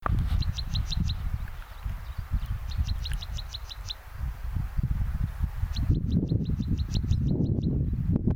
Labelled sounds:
Karoo Prinia (Prinia maculosa)
- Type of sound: call
- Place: In Leucosidea near river, Tiffendal pass area, Eastern Cape, South Africa
- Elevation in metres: 2000
- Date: 2018-11-21 10:30